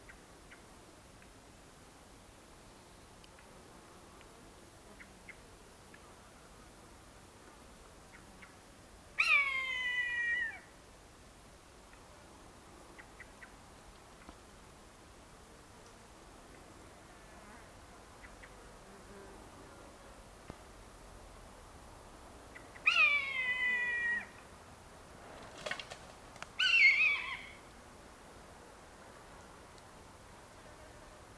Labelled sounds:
Common Buzzard (Buteo buteo)
- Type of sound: begging call